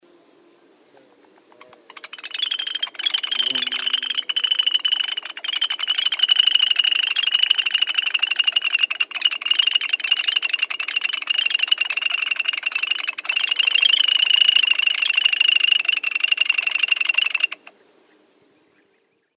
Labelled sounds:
Russet-crowned Crake (Rufirallus viridis)
- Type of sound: Song
- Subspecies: viridis
- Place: Brazil Guajará-Mirim, RO. Rio Pakaás Novos, Brazil
- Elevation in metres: 120
- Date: 2003-03-29 08:56